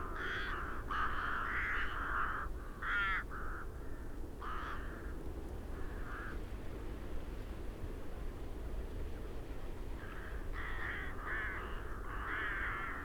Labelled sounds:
Rook (Corvus frugilegus)
- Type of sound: call, flight call
- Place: Ryedale District (near West Heslerton), North Yorkshire, England, United Kingdom
- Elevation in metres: 170
- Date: 2018-02-14 07:28